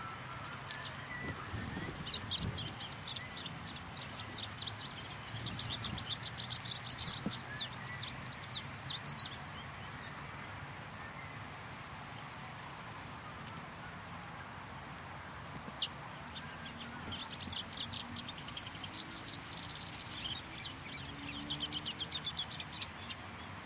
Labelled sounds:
Rusty-collared Seedeater (Sporophila collaris)
- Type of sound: song